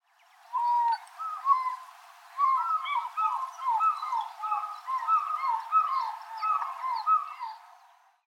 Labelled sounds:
African Fish Eagle (Haliaeetus vocifer)
- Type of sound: call
- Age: adult
- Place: City of Matlosana (near Klerksdorp), Southern DC, North West, South Africa
- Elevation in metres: 1300
- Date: 2020-10-11 10:00
- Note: Calling over dam while being harassed by smaller bird